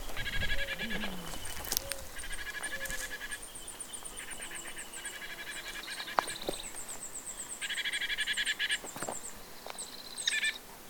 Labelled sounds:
Oak Titmouse (Baeolophus inornatus)
- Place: Ensenada, Ensenada, Baja California, Mexico
- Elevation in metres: 380
- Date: 2021-04-04 13:00